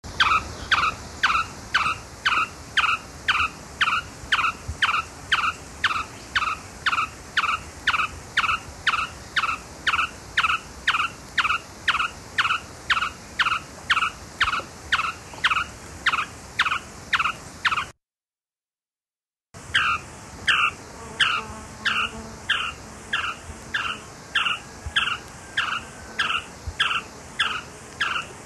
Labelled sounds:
Puna Tapaculo (Scytalopus simonsi)
- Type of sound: Song
- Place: Cochabamba: between Cerro Pucar Pata and Cerro Khora Pampa, Ayopaya range, Bolivia
- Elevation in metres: 3400
- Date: 1997-10-21 6:30
- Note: The second part was recorded after playback. Ref: NK CLXVIB 420-443